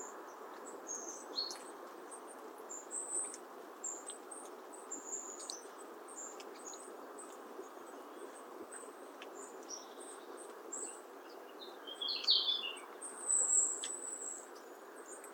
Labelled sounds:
Common Firecrest (Regulus ignicapilla)